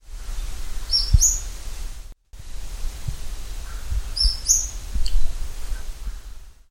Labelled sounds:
Yellow-olive Flatbill (Tolmomyias sulphurescens)
- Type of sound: song
- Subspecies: mixtus
- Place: Darcinópolis, Tocantins, Brazil
- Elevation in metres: 300
- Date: 2016-11-13 05:30